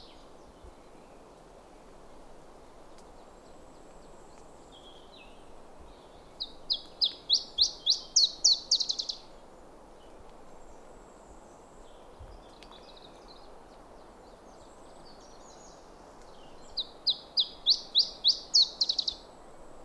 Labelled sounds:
Iberian Chiffchaff (Phylloscopus ibericus)
- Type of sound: song